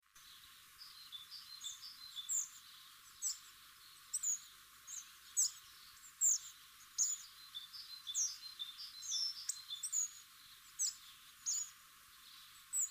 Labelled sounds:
Spotted Flycatcher (Muscicapa striata)
- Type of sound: Song
- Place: Skövde, Västergötland, Sweden
- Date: 1976-05-10